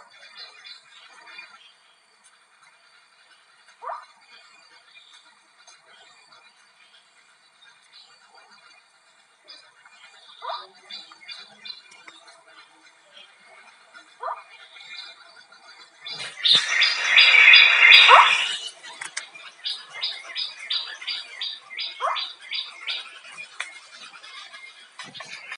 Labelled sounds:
Indian Scops Owl (Otus bakkamoena)
- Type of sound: song